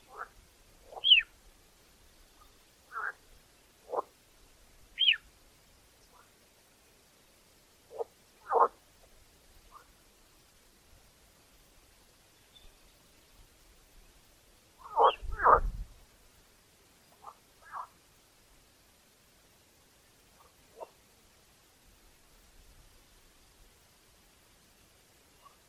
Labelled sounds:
Little Ringed Plover (Charadrius dubius)